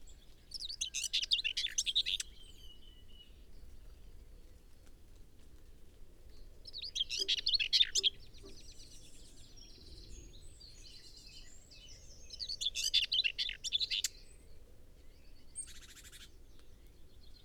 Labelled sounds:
Common Whitethroat (Curruca communis)
- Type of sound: song